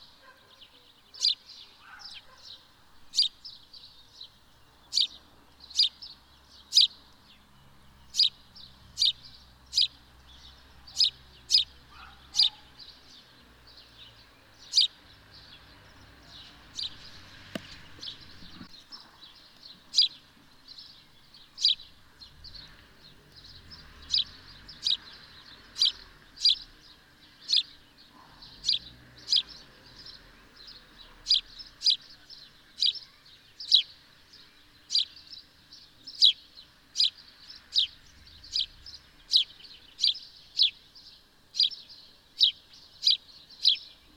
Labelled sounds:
House Sparrow (Passer domesticus)
- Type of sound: song